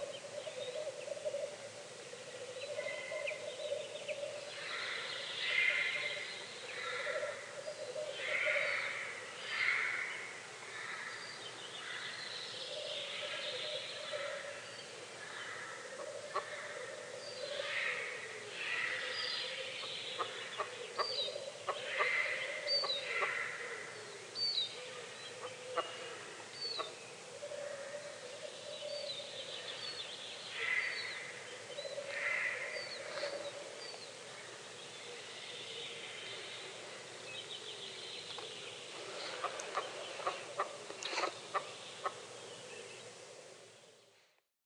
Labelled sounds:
Western Capercaillie (Tetrao urogallus)
- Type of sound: call